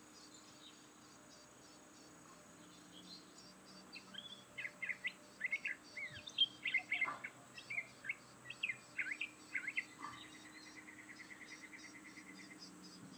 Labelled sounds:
Curve-billed Thrasher (Toxostoma curvirostre)
- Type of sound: song